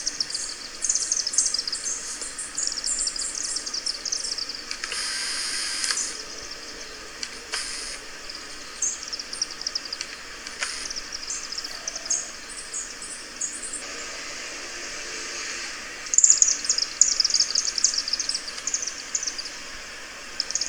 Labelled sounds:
Chimney Swift (Chaetura pelagica)
- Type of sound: call